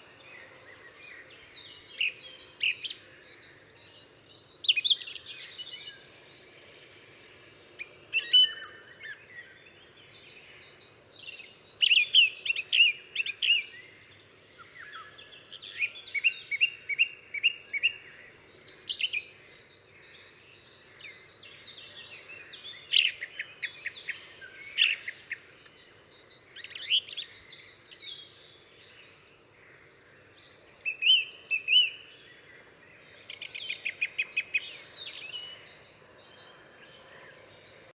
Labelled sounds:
Song Thrush (Turdus philomelos)
- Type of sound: song